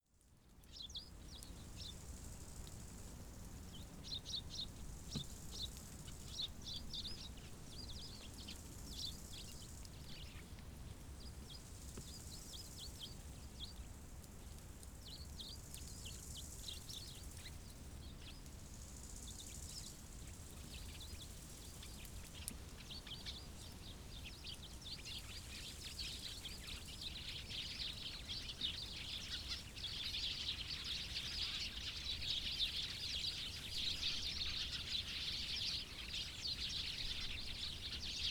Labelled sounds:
Eurasian Tree Sparrow (Passer montanus)
- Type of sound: call
- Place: Gmina Rydzyna (near Dąbcze), leszczyński, Wielkopolskie, Poland
- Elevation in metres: 90
- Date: 2020-08-31 13:36
- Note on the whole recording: Comments: Flock of at least 20 birds. The same individuals as in XC585842. Insects can be heared in the background. Recording modofications: No edits. Recorded using ZOOM H1n. Habitat: Reed beds at small water reservoir (partly dry). Weather and other conditions: Windy